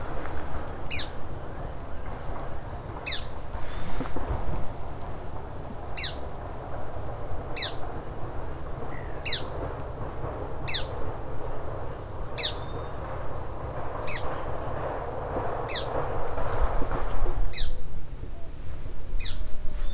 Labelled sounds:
Chaco Earthcreeper (Tarphonomus certhioides)
- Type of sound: call
- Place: Mercedes Department, Corrientes, Argentina
- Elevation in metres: 70
- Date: 2015-05-16 09:30
- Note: Notas de contacto o alarma. Un individuo posado sobre un Caraguatá (Bromelia serra) en borde de mogote de selva. Parquizado del Destacamento de Guardaparques de Pellegrini